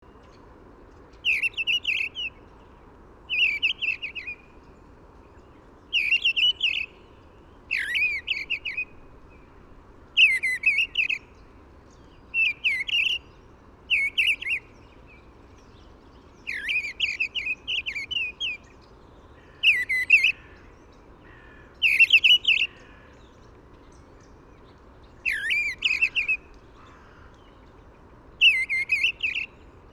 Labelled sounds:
Mistle Thrush (Turdus viscivorus)
- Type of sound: song
- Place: Paris, Paris, Île-de-France, France
- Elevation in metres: 50
- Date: 2014-01-01 09:00